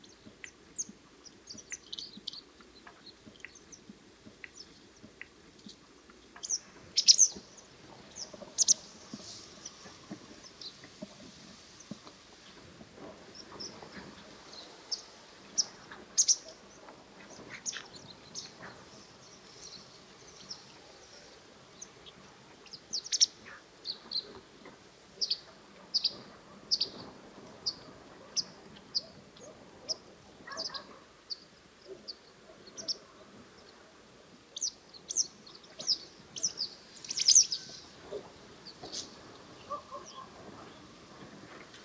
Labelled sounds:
Buff-bellied Pipit (Anthus rubescens)
- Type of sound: call
- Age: adult
- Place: Farm, Fengxian, Shang Hai Shi, China
- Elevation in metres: 0
- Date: 2023-12-16 09:54